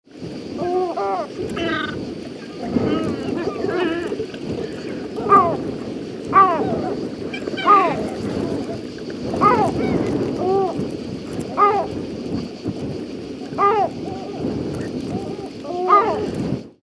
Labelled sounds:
Yellow-legged Gull (Larus michahellis)
- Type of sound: call
- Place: Općina Pag, Zadarska županija, Croatia
- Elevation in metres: 110
- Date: 2021-08-18 21:00